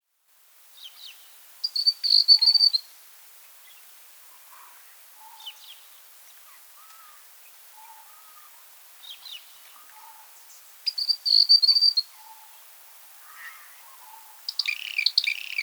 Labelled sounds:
Red-capped Robin (Petroica goodenovii)
- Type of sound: song
- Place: Little Desert Lodge, Victoria, Australia
- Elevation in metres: 160
- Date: 2013-10-03 07:00
- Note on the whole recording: I've uploaded this recording of a Red-capped Robin that I observed one two successive days. What caught my ear was that this bird was singing two distinct song types. The first one heard on the recording is the peculiar one (e.g. 0:03, 0:11, etc), which to my ear sounds very much like a poor rendition of the typical song of Scarlet Robin (e.g. XC146643). The song heard beginning at 0:14 is the more familiar, dry sounding trilled song I associate with this species (e.g. XC30875). Both Red-capped and Scarlet robins occupy the drier woodlands in Victoria, so perhaps this Red-capped has learned a song type of a Scarlet. Or is this a less common song type I somehow managed to miss over the years?